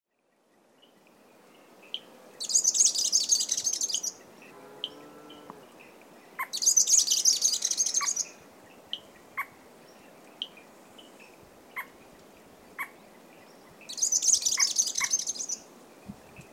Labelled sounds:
Black Flowerpiercer (Diglossa humeralis)
- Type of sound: song
- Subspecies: aterrima
- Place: Lagunas de Manú, Saraguro, Loja, Ecuador
- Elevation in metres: 3400
- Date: 2013-11-06 08:00
- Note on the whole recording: Especie muy común en los matorrales aledaños a los paramos del sector